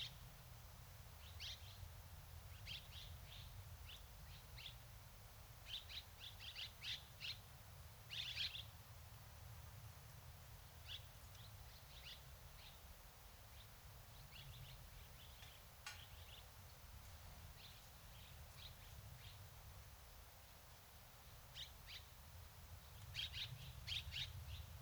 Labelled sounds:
Red-rumped Swallow (Cecropis daurica)
- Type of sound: flight call